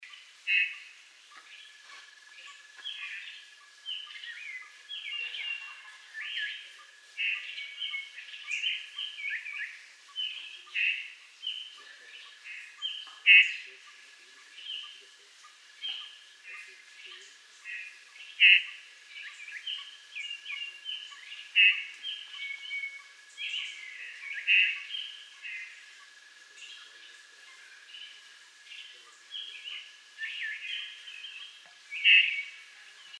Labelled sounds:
White-throated Thrush (Turdus assimilis)
- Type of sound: call
- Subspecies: rubicundus
- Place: Limonar, near El Triunfo, Chiapas, Mexico
- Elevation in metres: 1200
- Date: 2015-03-27 14:46
- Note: looking at XC, this call type from Ocote south, not in C & N Mexico???